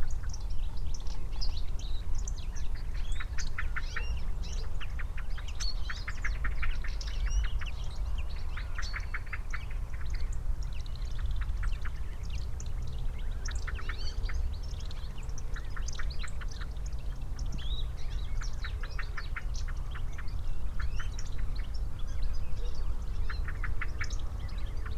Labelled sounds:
Common Blackbird (Turdus merula)